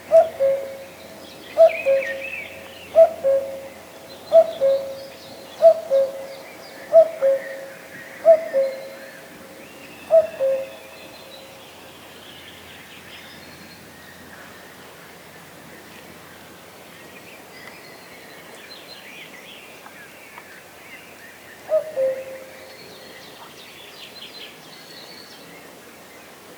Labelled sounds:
Common Cuckoo (Cuculus canorus)
- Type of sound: song